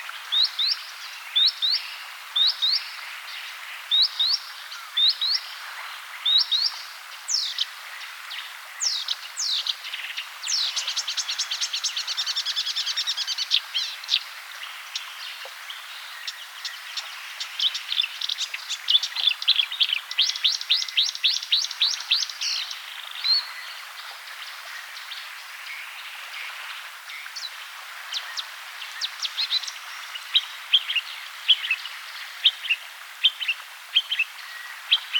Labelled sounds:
Marsh Warbler (Acrocephalus palustris)
- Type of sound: song